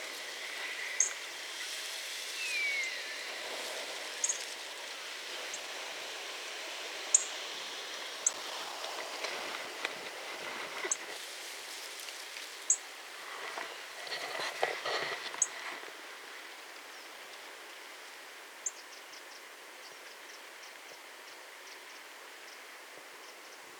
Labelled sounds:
Little Bunting (Emberiza pusilla)
- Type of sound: call, flight call
- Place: Ouessant, Finistère, Bretagne, France
- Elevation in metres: 10
- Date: 2017-11-01 13:00